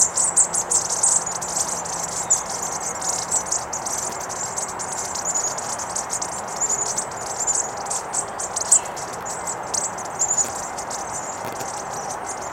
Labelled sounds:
American Bushtit (Psaltriparus minimus)
- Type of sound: call
- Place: Reichmuth Park, Sacramento, Sacramento County, California, United States
- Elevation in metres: 0
- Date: 2016-12-19 09:30